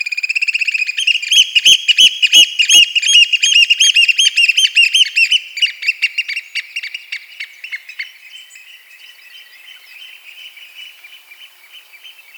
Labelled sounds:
Eurasian Oystercatcher (Haematopus ostralegus)